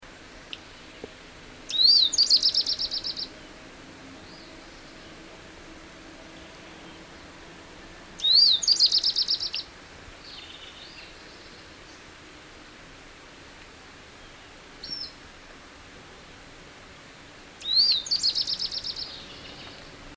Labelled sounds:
Bolivian Brushfinch (Atlapetes rufinucha)
- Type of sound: song
- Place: Chuspipata, La Paz, Bolivia
- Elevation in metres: 3000
- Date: 2019-10-01 07:00